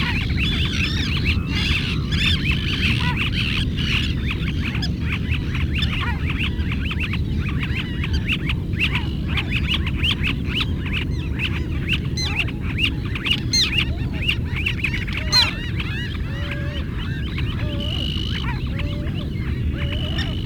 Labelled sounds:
Semipalmated Plover (Charadrius semipalmatus)
- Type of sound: call